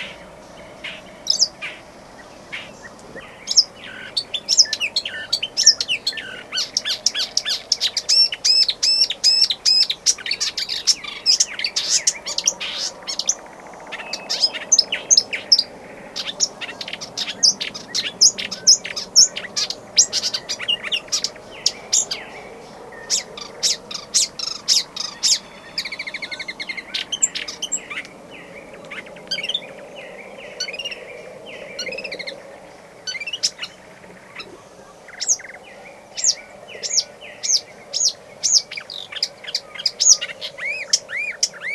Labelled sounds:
Marsh Warbler (Acrocephalus palustris)
- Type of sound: song